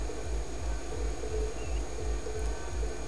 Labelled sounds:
Common Ringed Plover (Charadrius hiaticula)
- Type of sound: nocturnal flight call
- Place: Sare, Pyrénées-Atlantiques, Nouvelle-Aquitaine, France
- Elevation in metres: 440
- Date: 2022-09-04 04:44